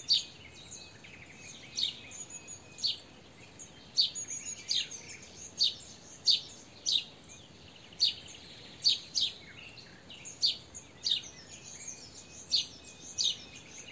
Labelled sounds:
House Sparrow (Passer domesticus)
- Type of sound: song